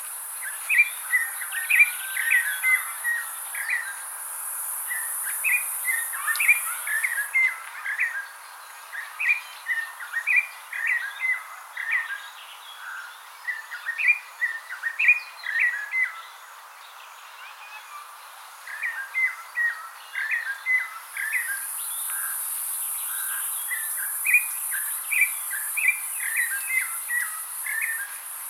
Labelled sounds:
Red-capped Robin-Chat (Cossypha natalensis)
- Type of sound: call
- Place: Ponta do Ouro, Matutuíne, Mozambique
- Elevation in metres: 0
- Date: 2018-11-23 06:00
- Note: Editing: High-pass filter, some noise reduction